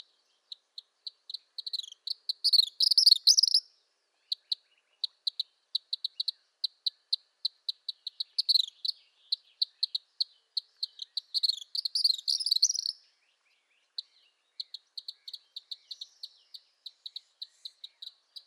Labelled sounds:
Tropical Kingbird (Tyrannus melancholicus)
- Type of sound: song